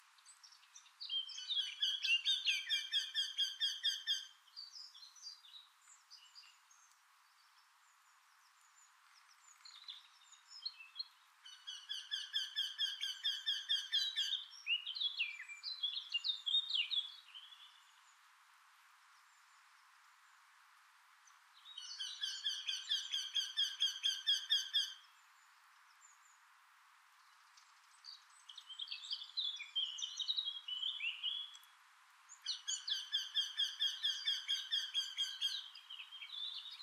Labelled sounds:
Eurasian Wryneck (Jynx torquilla)
- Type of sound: song
- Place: Dahme-Spreewald (near Heidesee), Brandenburg, Germany
- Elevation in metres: 60
- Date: 2020-04-24 13:46